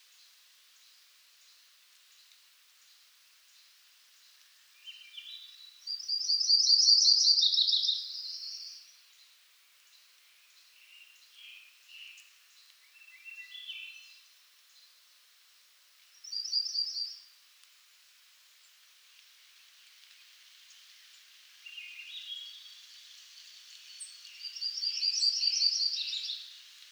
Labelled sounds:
Myrtle Warbler (Setophaga coronata)
- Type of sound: song